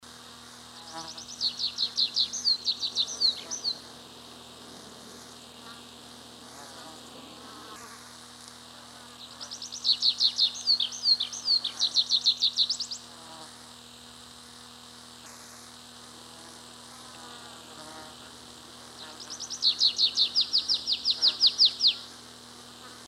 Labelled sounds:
Tree Pipit (Anthus trivialis)
- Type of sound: song
- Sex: male
- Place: Barda, Ekhirit-Bulagatsky District, Irkutskaya oblast', Russian Federation
- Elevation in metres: 550
- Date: 1993-06-27 13:30